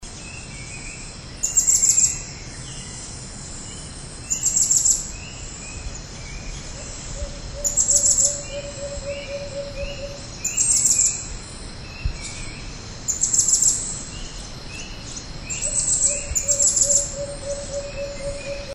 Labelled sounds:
Philippine Hanging Parrot (Loriculus philippensis)
- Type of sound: call
- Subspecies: philippensis
- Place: Mount Makiling, Luzon, Philippines
- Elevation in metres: 650
- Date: 2010-03-16 09:55